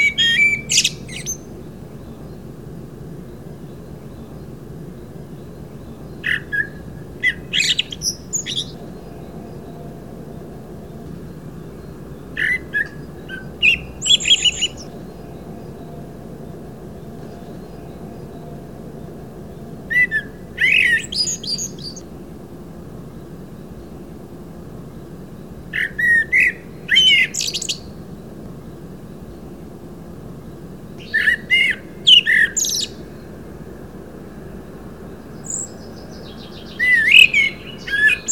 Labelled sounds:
Common Blackbird (Turdus merula)
- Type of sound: song